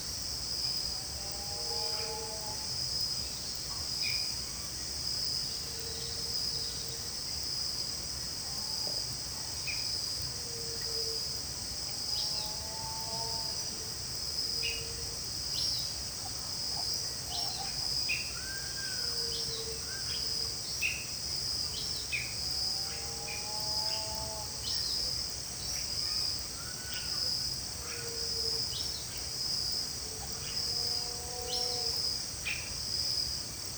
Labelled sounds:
Rufescent Tiger Heron (Tigrisoma lineatum)
- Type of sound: song
- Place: Reserva Ecológica de Guapi Açu (REGUA), RJ, Brazil
- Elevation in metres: 30
- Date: 2021-12-11 07:00